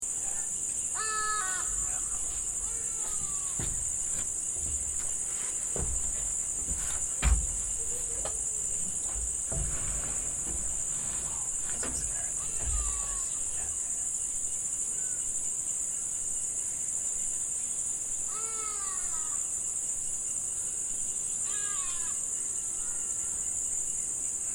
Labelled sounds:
Hadada Ibis (Bostrychia hagedash)
- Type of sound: song
- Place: Lobeke National Park, Gran Savanna, platform, Cameroon
- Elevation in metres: 400
- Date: 2019-03-14 16:30